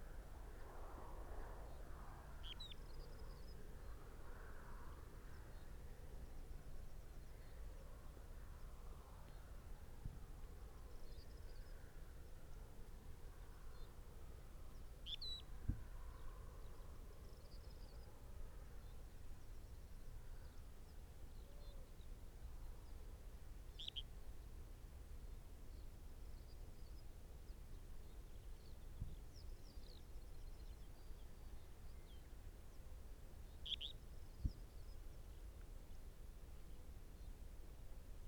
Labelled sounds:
Eurasian Skylark (Alauda arvensis)
- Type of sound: call